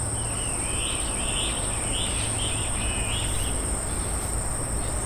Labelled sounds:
Yellow-bellied Elaenia (Elaenia flavogaster)
- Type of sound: song
- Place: Villavicencio, Meta, Colombia
- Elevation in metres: 440
- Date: 2016-10-12 09:00
- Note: A pair probably breeding pair foraging on forest edge of gallery forest at understory. Recording distance was 10 meters. The cut was amplified ( 4 db)